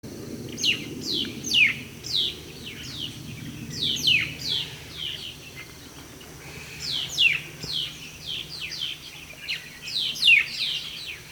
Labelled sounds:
White-browed Laughingthrush (Pterorhinus sannio)
- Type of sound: call
- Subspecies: comis
- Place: Tatkon, Yamethin, Naypyidaw Union Territory, Myanmar
- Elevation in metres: 440
- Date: 2015-10-26 08:30